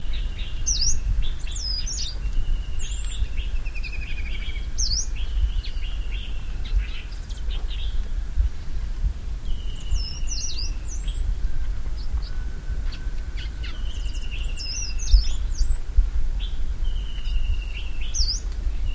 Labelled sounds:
Yellow-browed Warbler (Phylloscopus inornatus)
- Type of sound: call
- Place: Guangxi province, Yizhou, Beishanzhen, Shanli, China
- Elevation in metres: 240
- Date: 2011-04-12